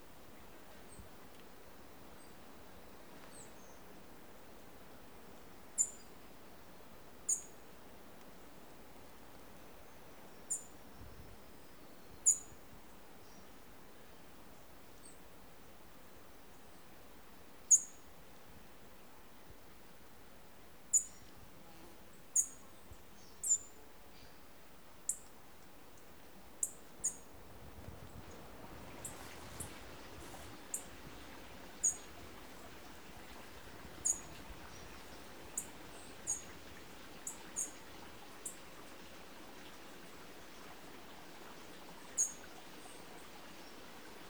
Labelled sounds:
Chestnut-headed Tanager (Thlypopsis pyrrhocoma)
- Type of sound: call